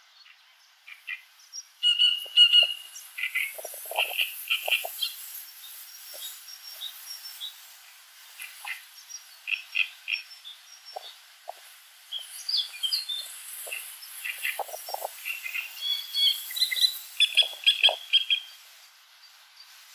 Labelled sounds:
Great Reed Warbler (Acrocephalus arundinaceus)
- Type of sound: song